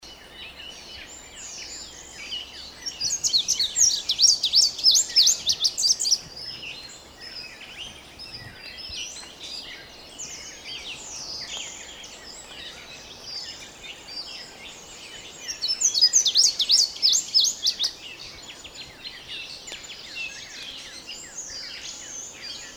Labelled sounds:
Indigo Bunting (Passerina cyanea)
- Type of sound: song
- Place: Van Ness Rd, Sussex Co., NJ, United States
- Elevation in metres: 200
- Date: 2012-05-15 15:15
- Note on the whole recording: Natural song from a male about 8m up in leafing-out hickory at edge of brushy field